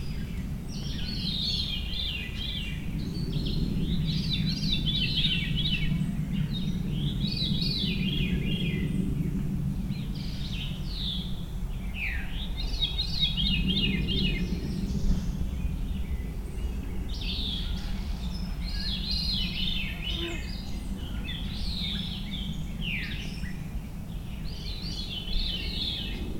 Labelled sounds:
Veery (Catharus fuscescens)
- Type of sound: song